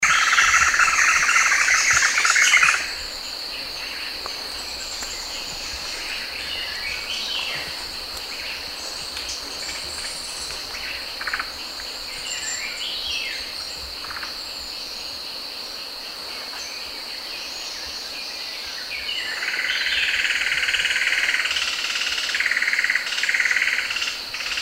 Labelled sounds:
White-headed Wood Hoopoe (Phoeniculus bollei)
- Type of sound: song
- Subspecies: okuensis
- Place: Cameroon Mount Oku, Bamenda Highlands, Cameroon
- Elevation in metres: 2300
- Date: 2012-04-05